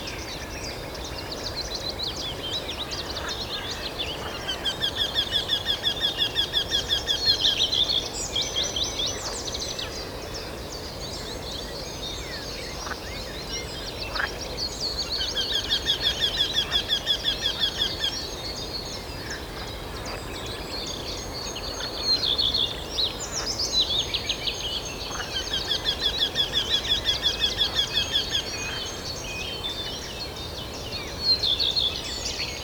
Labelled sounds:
Eurasian Wryneck (Jynx torquilla)
- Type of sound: song